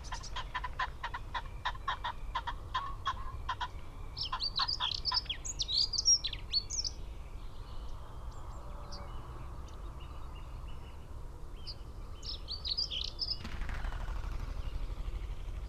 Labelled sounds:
Dunnock (Prunella modularis)
- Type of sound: song